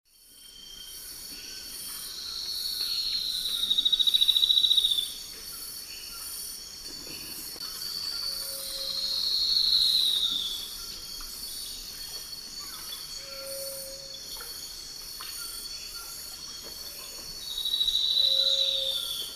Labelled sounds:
Spot-winged Antbird (Myrmelastes leucostigma)
- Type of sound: duet
- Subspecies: subplumbeus
- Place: Sucumbíos: 'Sacha Lodge', n bank Río Napo, Ecuador
- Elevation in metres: 220